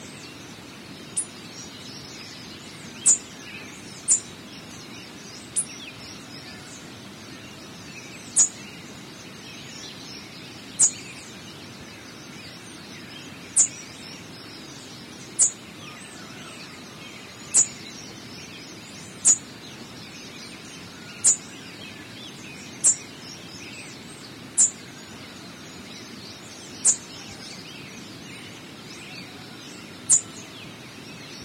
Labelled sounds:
Pale-headed Brushfinch (Atlapetes pallidiceps)
- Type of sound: song